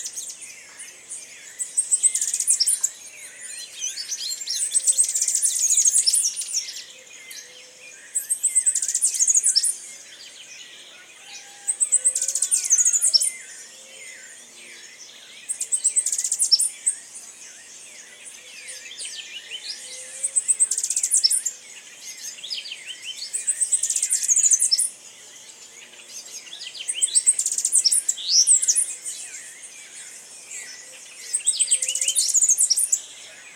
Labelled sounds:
Bananaquit (Coereba flaveola)
- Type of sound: song